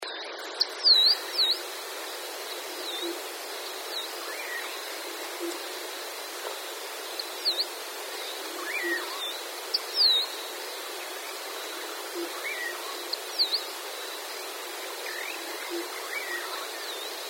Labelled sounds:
Spot-tailed Nightjar (Hydropsalis maculicaudus)
- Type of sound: song
- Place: Pantanal Wildlife Center, MT, Brazil
- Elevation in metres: 120
- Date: 2008-09-07 21:12